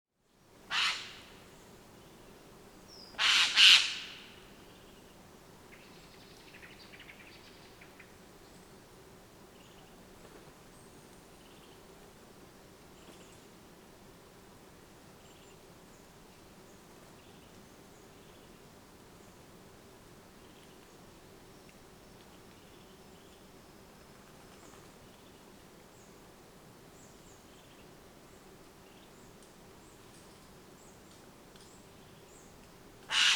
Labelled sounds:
Eurasian Jay (Garrulus glandarius)
- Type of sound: call
- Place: Sainte-Colombe-sur-Guette, Aude, Occitanie, France
- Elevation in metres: 1200
- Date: 2022-10-30 15:35